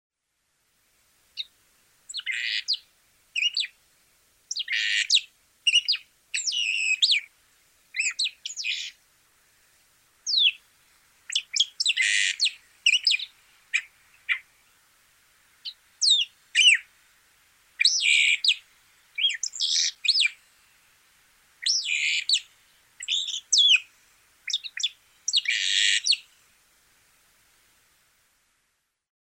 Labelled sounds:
Yellow-rumped Marshbird (Pseudoleistes guirahuro)
- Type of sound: song
- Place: Serrania de Los Caracoles (Campo Chico), Maldonado, Argentina
- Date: 2003-08-18